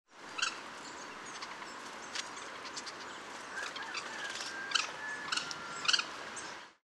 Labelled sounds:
Eastern Grey Woodpecker (Dendropicos spodocephalus)
- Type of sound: call
- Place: Negash lodge, Ethiopia
- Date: 2015-12-21 7:00